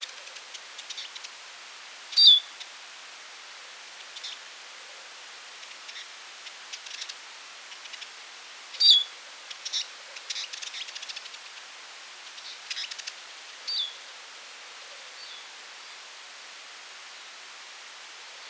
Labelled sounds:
Eurasian Siskin (Spinus spinus)
- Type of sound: call
- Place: Sør-Fron, Oppland, Norway
- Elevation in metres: 800
- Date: 2015-04-02 07:00